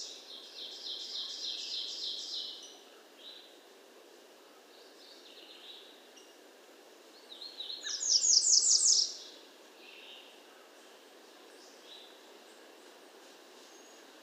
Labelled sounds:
American Redstart (Setophaga ruticilla)
- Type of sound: song